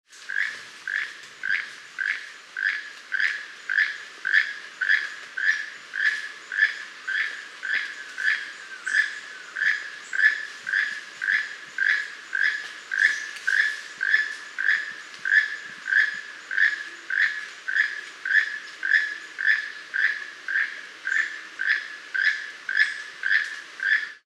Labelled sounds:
Keel-billed Toucan (Ramphastos sulfuratus)
- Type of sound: song
- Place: Cerro Azul area, Panama
- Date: 2015-02-23 9:00